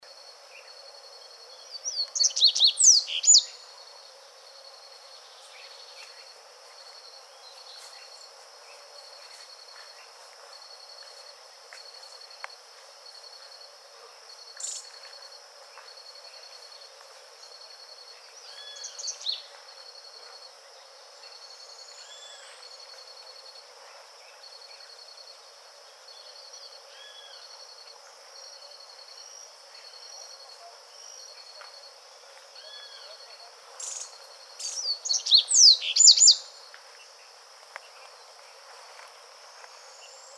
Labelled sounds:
Double-collared Seedeater (Sporophila caerulescens)
- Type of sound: song
- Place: Parque Estadual Intervales, SP, Brazil
- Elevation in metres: 850
- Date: 2011-02-15 14:05
- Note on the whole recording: Natural songs from male about 6-7m up in open taller tree amid scrub and scattered trees by buildings